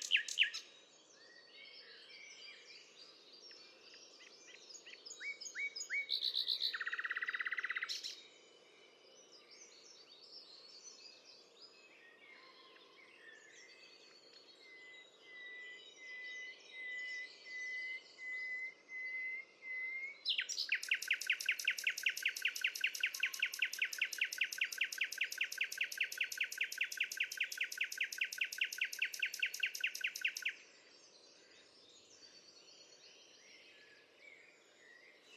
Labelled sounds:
Common Nightingale (Luscinia megarhynchos)
- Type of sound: song